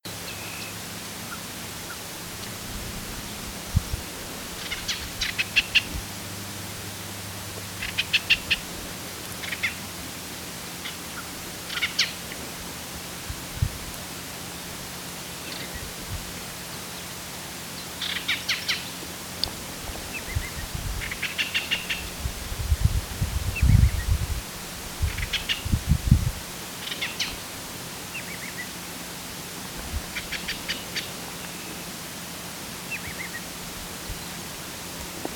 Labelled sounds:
Chestnut-vented Warbler (Curruca subcoerulea)
- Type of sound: call
- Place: Grahamstown, Western District, Eastern Cape, South Africa
- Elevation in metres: 380
- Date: 2015-06-06 10:00
- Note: Calls given by two birds from dense cover